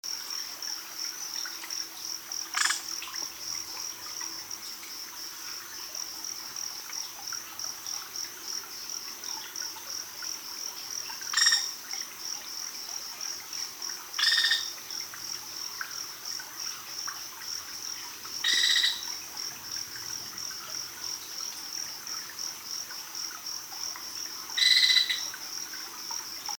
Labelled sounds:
Eye-ringed Tody-Tyrant (Hemitriccus orbitatus)
- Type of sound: song
- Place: Ubatuba, SP. Folha Seca, Brazil
- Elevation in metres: 10
- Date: 2002-06-10 15:36